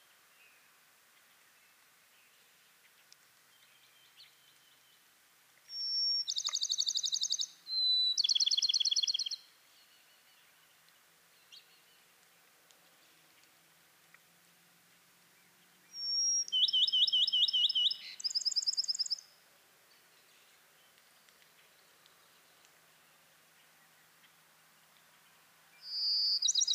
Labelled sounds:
Bachman's Sparrow (Peucaea aestivalis)
- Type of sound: song